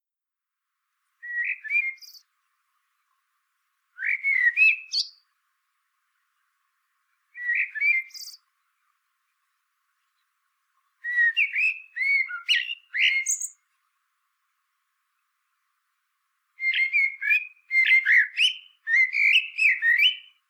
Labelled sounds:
Common Blackbird (Turdus merula)
- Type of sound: song
- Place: Essen-Werden, Ruhrgebiet, Nordrhein-Westfalen, Germany
- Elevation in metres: 80
- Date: 2016-02-13 06:17